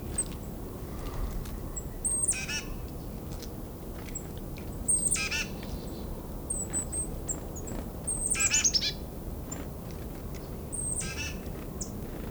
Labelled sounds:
Tufted Titmouse (Baeolophus bicolor)
- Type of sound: call
- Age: adult
- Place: Stony Man Overlook, SNP, Page County, Virginia, United States
- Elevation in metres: 950
- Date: 2024-02-06 10:28